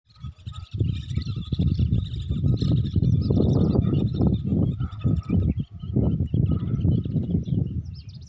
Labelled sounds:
Pied Kingfisher (Ceryle rudis)
- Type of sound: call
- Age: adult
- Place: Jodhpur, Rajasthan, India
- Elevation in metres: 280
- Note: I saw a clique of Pied Kingfisher. They were fishing from the Kaylana Lake. The clique contained almost 15 birds